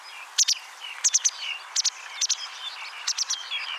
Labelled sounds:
White Wagtail (Motacilla alba)
- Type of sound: flight call
- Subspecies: ocularis
- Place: San Tin Fishponds, New Territories, Hong Kong, China
- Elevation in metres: 10
- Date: 2021-01-07 08:30
- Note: Flushed in fish pond area. Normalised, 24dB HP at 1000Hz